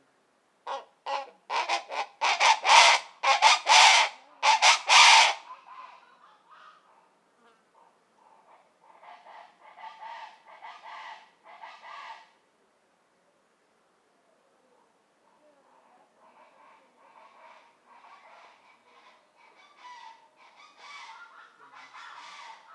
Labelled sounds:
Rufous-headed Chachalaca (Ortalis erythroptera)
- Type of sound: song